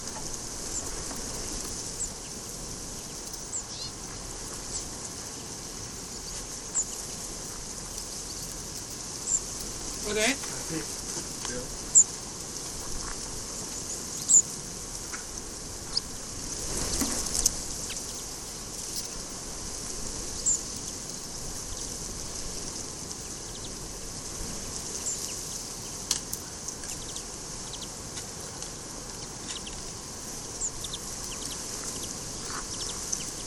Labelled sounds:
Olive-backed Pipit (Anthus hodgsoni)
- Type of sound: flight call
- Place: Nabben, Falsterbo, Sweden
- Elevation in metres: 0
- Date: 2021-10-28 08:52